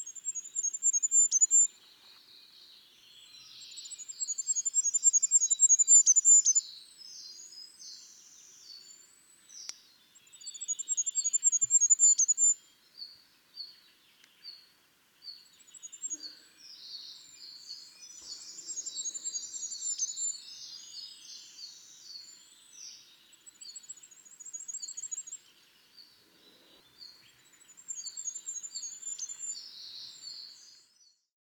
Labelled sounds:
Goldcrest (Regulus regulus)
- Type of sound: song